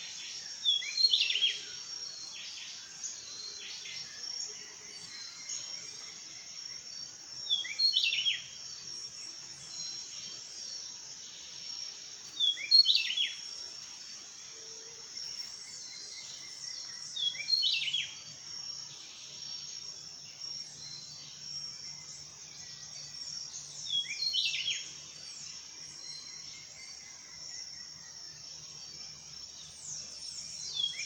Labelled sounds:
Rufous-breasted Wren (Pheugopedius rutilus)
- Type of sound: song